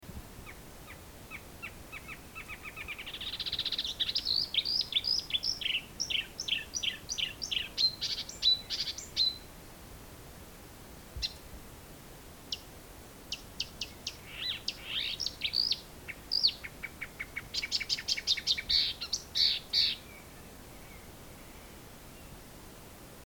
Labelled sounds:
Marsh Warbler (Acrocephalus palustris)
- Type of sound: Song
- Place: Shetland, United Kingdom
- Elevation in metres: 30
- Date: 2009-06-25